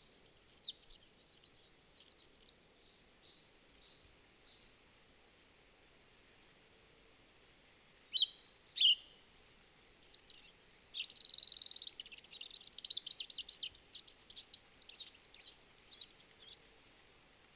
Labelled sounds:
Yellow-legged Thrush (Turdus flavipes)
- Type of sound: song